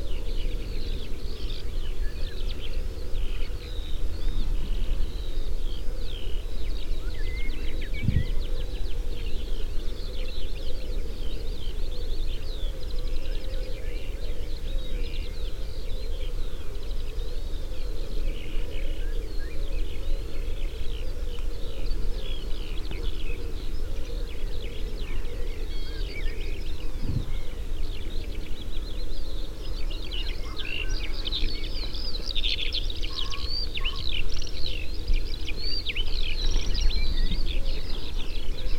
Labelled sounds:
Common Quail (Coturnix coturnix)
- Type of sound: call